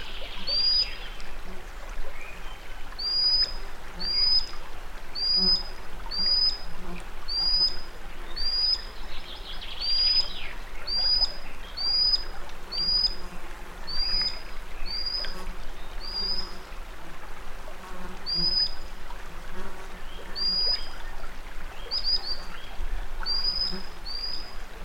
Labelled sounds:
Common Sandpiper (Actitis hypoleucos)
- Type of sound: alarm call